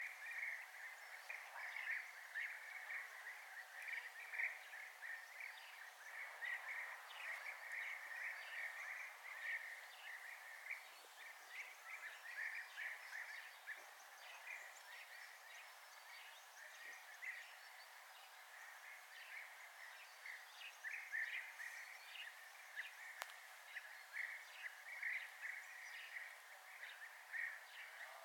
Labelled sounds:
European Bee-eater (Merops apiaster)
- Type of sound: flight call
- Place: Kolwezi, Kolwezi, Katanga, Congo (Democratic Republic)
- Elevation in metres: 1500
- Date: 2018-01-29 09:00
- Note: flock of about 35 birds flying overhead